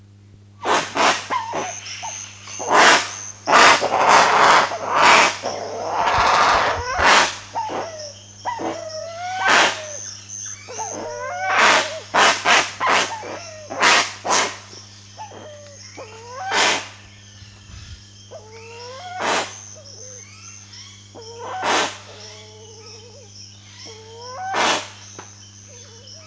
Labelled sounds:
Spix's Guan (Penelope jacquacu)
- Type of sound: call
- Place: Cocha Cashu Biological Station, Manu National Park, Peru
- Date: 2001-09-25 05:30
- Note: alarm calls. Habitat: Evergreen lowland forest, Flood plain forest. Ref: CC11A539